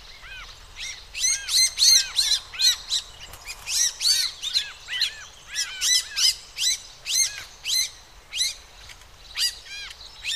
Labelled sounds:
Iberian Magpie (Cyanopica cooki)